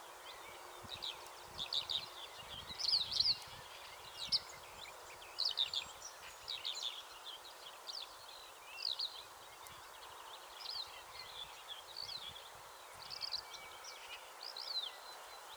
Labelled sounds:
Eurasian Skylark (Alauda arvensis)
- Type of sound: flight call
- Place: Hov, Uppsala, Uppsala län, Sweden
- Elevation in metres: 30
- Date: 2023-05-24 08:03